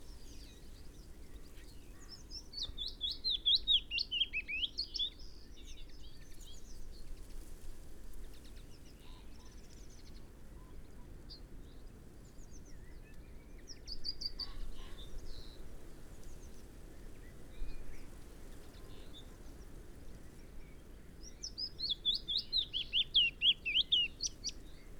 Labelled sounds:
Willow Warbler (Phylloscopus trochilus)
- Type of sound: call, song
- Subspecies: trochilus
- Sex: male
- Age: adult
- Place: Ryedale District (near Helperthorpe), North Yorkshire, England, United Kingdom
- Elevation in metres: 80
- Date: 2020-04-18 06:36
- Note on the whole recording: Willow warbler song ... call ... dpa 4060s in parabolic to MixPre3 ... not filtered ... background noise